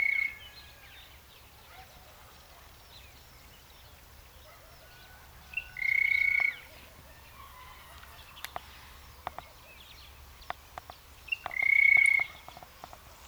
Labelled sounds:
Brubru (Nilaus afer)
- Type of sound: call